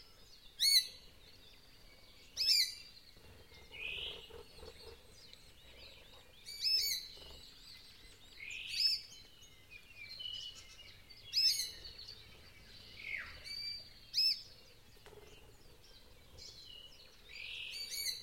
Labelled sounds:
Hawaii Creeper (Loxops mana)